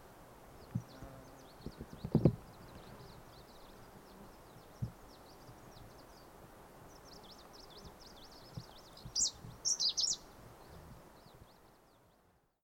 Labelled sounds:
Greenish Warbler (Phylloscopus trochiloides)
- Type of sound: song